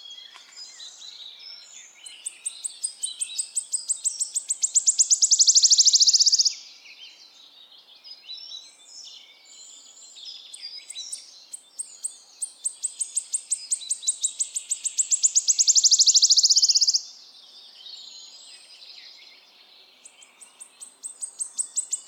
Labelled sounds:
Wood Warbler (Phylloscopus sibilatrix)
- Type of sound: song